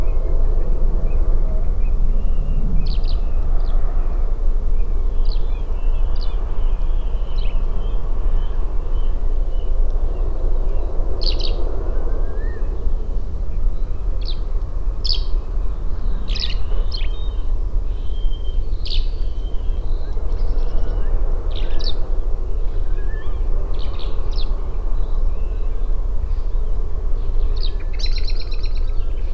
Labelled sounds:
Eurasian Skylark (Alauda arvensis)
- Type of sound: flight call
- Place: Tacumshin Lake (East End), County Wexford, Ireland
- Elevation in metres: 0
- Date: 2023-01-28 07:00
- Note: Dawn flight calls